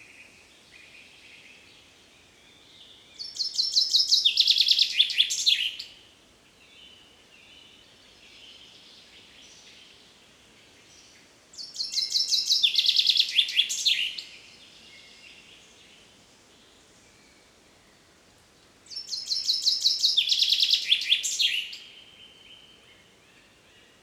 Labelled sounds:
Common Chaffinch (Fringilla coelebs)
- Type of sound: song